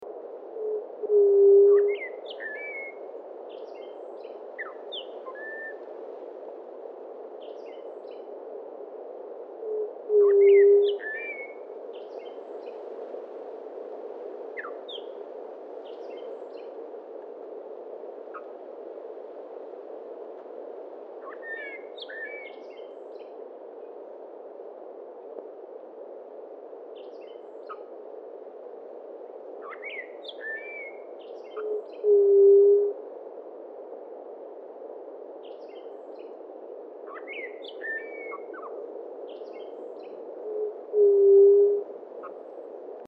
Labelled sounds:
White-tipped Dove (Leptotila verreauxi)
- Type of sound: song
- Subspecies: angelica
- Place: NE slope Volcan de Fuego, Jalisco, Mexico
- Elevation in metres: 2000
- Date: 2015-04-06 15:55